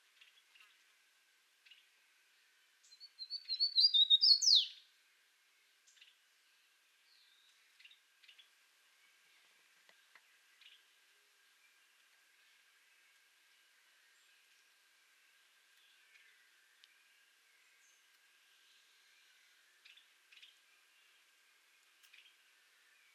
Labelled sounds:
Fan-tailed Warbler (Basileuterus lachrymosus)